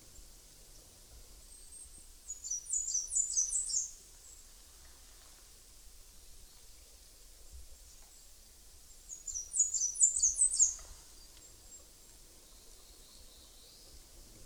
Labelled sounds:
Blackburnian Warbler (Setophaga fusca)
- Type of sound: song